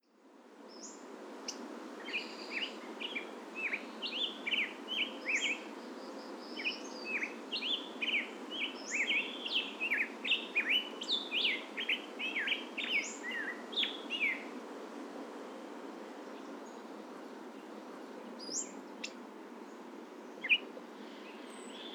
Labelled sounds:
Black-headed Grosbeak (Pheucticus melanocephalus)
- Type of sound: song
- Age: adult
- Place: Atascadero, Cerro Alto Campground, San Luis Obispo County, California, United States
- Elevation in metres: 300
- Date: 2020-04-25 9:12
- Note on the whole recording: Bird sang from one perch for a while, flew to another, then continued singing. (Sennheiser ME62 omni mic, 24 inch Roché parabola, Marantz PMD 661)